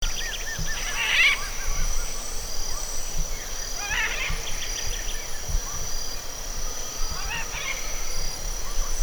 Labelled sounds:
Red-and-green Macaw (Ara chloropterus)
- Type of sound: flight call
- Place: Ramal Icuriã, Assis Brasil, Acre, Brazil
- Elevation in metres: 320
- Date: 2013-06-26 06:30